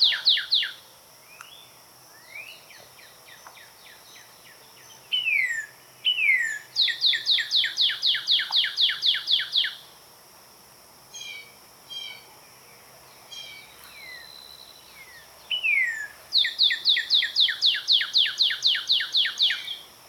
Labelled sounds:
Northern Cardinal (Cardinalis cardinalis)
- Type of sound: song